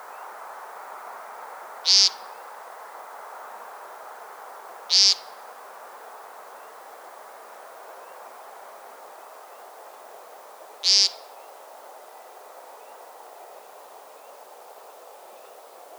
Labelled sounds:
American Woodcock (Scolopax minor)
- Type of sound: call